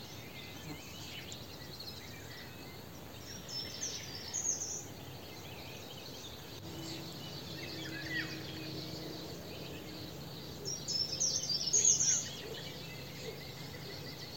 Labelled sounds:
Short-toed Treecreeper (Certhia brachydactyla)
- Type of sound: song
- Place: Cuenca Alta del Manzanares (near Soto del Real), Madrid, Comunidad de Madrid, Spain
- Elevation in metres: 900
- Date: 2020-05-23 9:51